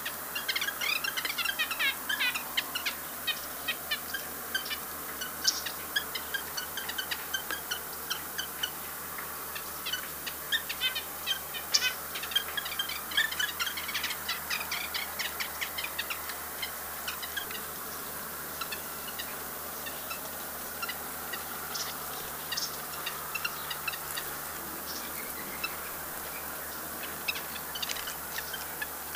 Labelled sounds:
Red-breasted Nuthatch (Sitta canadensis)
- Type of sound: call